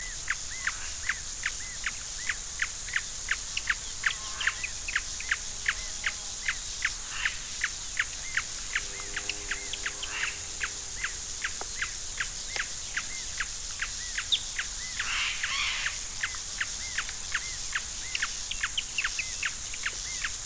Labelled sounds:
Black-bellied Antwren (Formicivora melanogaster)